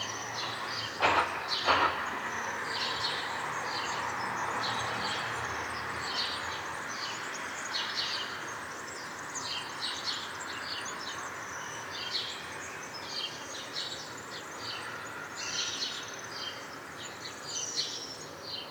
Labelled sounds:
European Serin (Serinus serinus)
- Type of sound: song